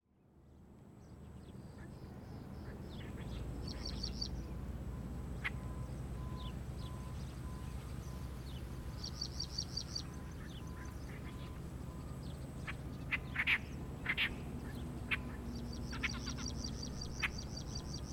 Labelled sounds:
Delicate Prinia (Prinia lepida)
- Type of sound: song
- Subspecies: carpenteri
- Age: adult
- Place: Harbour Marsh, Sila, United Arab Emirates
- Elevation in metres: 10
- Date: 2021-05-01 11:30
- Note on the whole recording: One of two birds in the Harbour Marsh of Sila, a relatively lush and damp patch (reedbed and tamarisks by more or less permanent brackish water) seen intermittently and singing back in response to pishing. To me, this bird sounds very close to those I have recorded much further east in the UAE, eg XC368209, XC307973 and XC633647. The song is essentially a fast reeling with gaps between phrases essentially undetectable to the ear, as they are so short. For that reason, I have tentatively assigned this bird to subsp carpenteri. Graceful Prinia is a quite likely a relatively recent colonist to Sila'a and this subspecies attribution implies colonization from the east, presumably aided by plantations alongside roadsides and in towns in the western Region of the UAE. Purple Sunbird, Red-wattled Lapwing and Grey Francolin are species that have spread westwards in a similar manner. This recording quite different from that attributed to hufufae, such as that by Greg at XC670665. And it dashes any hopes in the UAE that the Sila prinias had got there from the west, ie the eastern region of KSA, where hufufae is resident